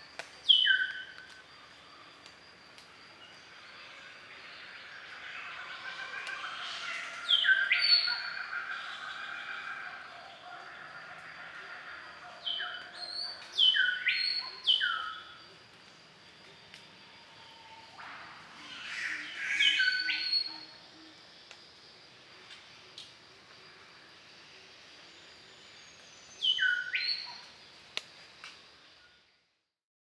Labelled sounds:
Bower's Shrikethrush (Colluricincla boweri)
- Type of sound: song